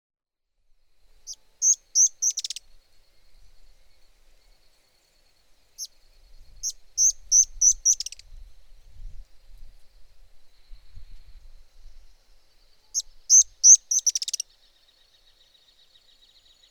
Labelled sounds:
Pallid Spinetail (Cranioleuca pallida)
- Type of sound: song
- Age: adult
- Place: Serra do Arrepio, Brazil
- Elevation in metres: 950
- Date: 2022-07-11 08:15